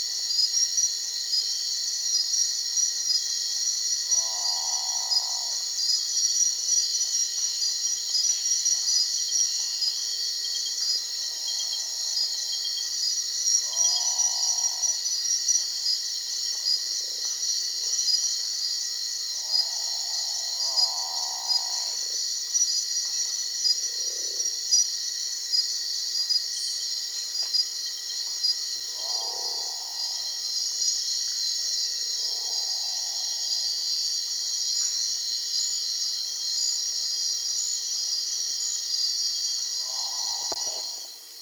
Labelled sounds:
Great Potoo (Nyctibius grandis)
- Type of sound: song